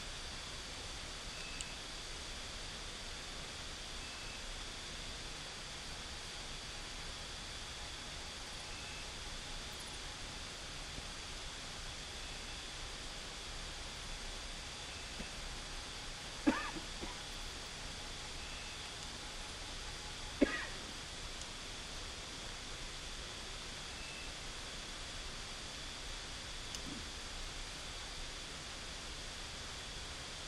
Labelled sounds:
Rufescent Screech Owl (Megascops ingens)
- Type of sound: song